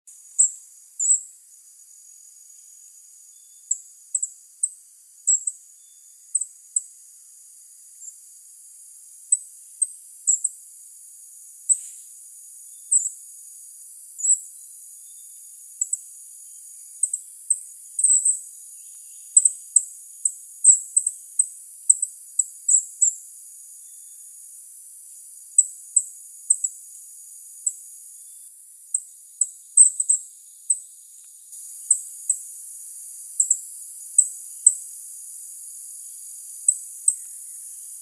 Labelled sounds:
Red-breasted Pygmy Parrot (Micropsitta bruijnii)
- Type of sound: call
- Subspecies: bruijnii
- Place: Arfak Mountains, Indonesia
- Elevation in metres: 1600
- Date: 2009-08-10